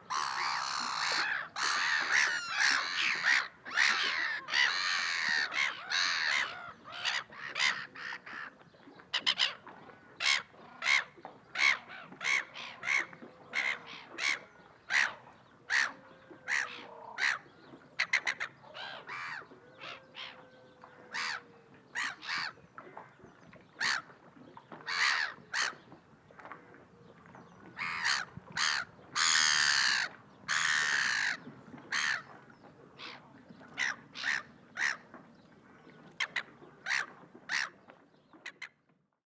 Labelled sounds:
Black-headed Gull (Chroicocephalus ridibundus)
- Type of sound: call